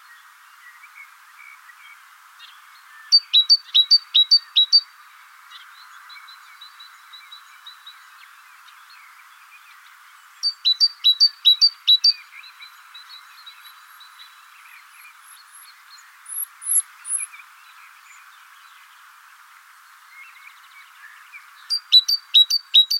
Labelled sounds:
Great Tit (Parus major)
- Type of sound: song